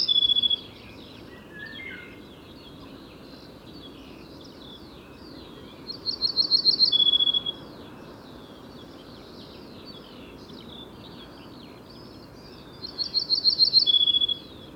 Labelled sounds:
Ortolan Bunting (Emberiza hortulana)
- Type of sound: song